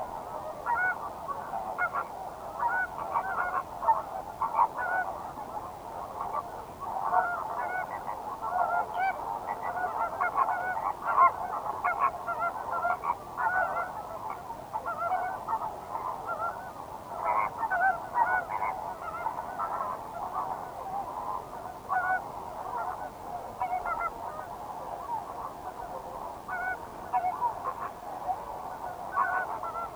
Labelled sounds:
Greater Flamingo (Phoenicopterus roseus)
- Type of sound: call